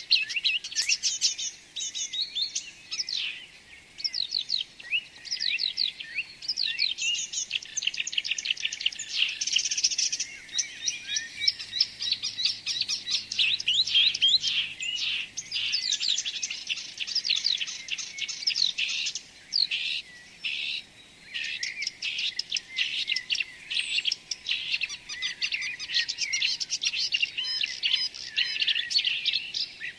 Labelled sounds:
Marsh Warbler (Acrocephalus palustris)